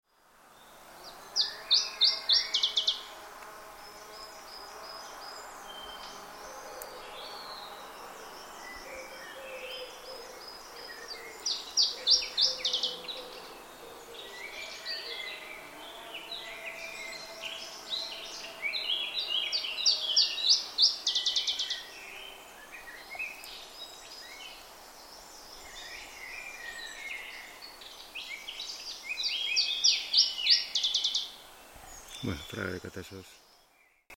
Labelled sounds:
Iberian Chiffchaff (Phylloscopus ibericus)
- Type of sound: song
- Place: Fraga de Quiroga, Catasós, Lalín, Galicia, Spain
- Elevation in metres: 650
- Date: 2021-03-27 17:30